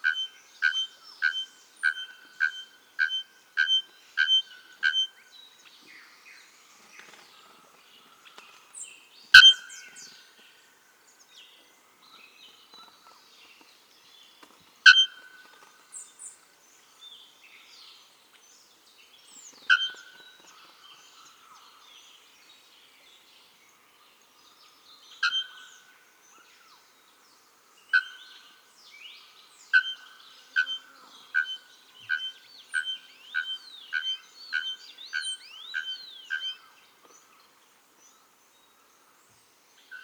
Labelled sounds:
Bare-throated Bellbird (Procnias nudicollis)
- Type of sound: song